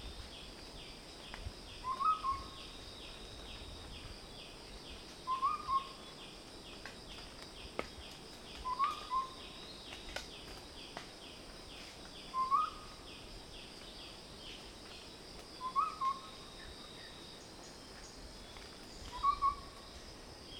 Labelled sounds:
Sunda Scimitar Babbler (Pomatorhinus bornensis)
- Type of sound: song